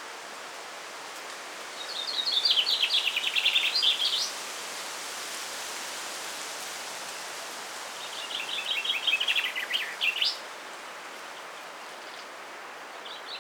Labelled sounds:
Common Chaffinch (Fringilla coelebs)
- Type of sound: song